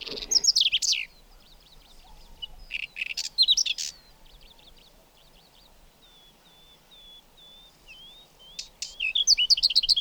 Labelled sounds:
Whinchat (Saxicola rubetra)
- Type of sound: song